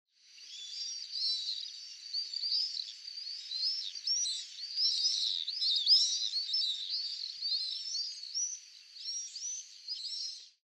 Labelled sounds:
Common Swift (Apus apus)
- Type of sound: call
- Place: Zambezi rapids, North-western province, Zambia
- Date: 2019-09-23 13:00